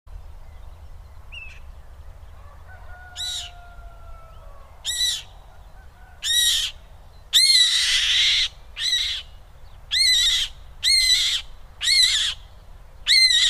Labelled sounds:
Black-winged Kite (Elanus caeruleus)
- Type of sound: alarm call
- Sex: male
- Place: espartinas, sevilla, andalucía, Spain
- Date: 2017-01-07
- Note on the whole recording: El macho de la pareja de elanio azul expulsando de su territorio a un ratonero común, Buteo Buteo. Esta pareja está comenzando a construir el nido en un olivar avandonado cerca del pueblo donde la gente va a pasear y sacar sus mascotas